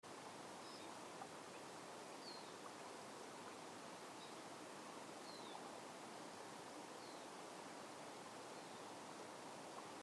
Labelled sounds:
Eurasian Siskin (Spinus spinus)
- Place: Bobingen / Schwettinger -in Bayern, Germany
- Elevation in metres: 516
- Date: 2018-11-10